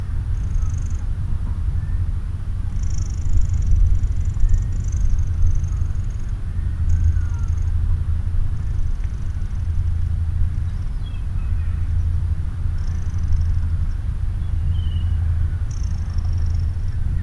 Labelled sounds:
Spectacled Warbler (Curruca conspicillata)
- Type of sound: call, rattle call
- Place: Lampedusa e Linosa, Free municipal consortium of Agrigento, Sicily, Italy
- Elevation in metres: 0
- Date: 2023-10-25 08:00